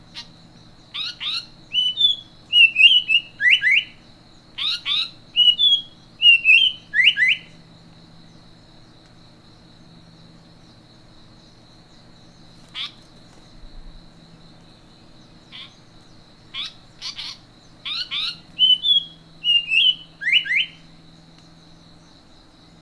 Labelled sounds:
Japanese Paradise Flycatcher (Terpsiphone atrocaudata)
- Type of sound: song